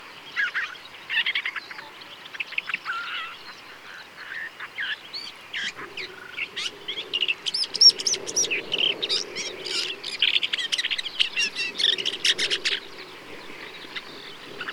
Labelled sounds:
Red-backed Shrike (Lanius collurio)
- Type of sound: song
- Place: Yekpyndy, Kazakhstan
- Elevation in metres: 352
- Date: 2011-05-25 17:41
- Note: L collurioXphoenicuroides hybrid